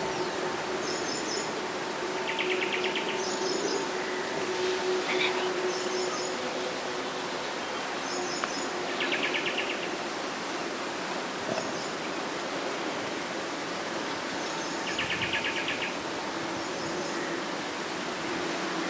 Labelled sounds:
Indian Blackbird (Turdus simillimus)
- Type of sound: call